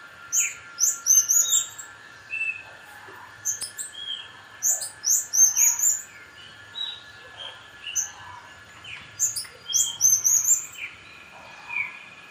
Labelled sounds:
Crowned Slaty Flycatcher (Griseotyrannus aurantioatrocristatus)
- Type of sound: song